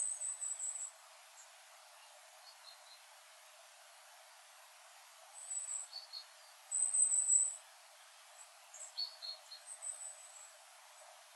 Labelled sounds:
Goldcrest (Regulus regulus)
- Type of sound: call